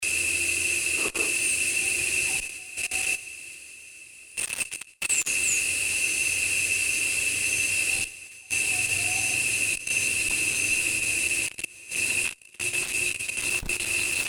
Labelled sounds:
Band-tailed Barbthroat (Threnetes ruckeri)
- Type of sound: song
- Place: La Selva Biological Station, Sarapiqui, Heredia, Costa Rica
- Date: 2013-03-22 8:51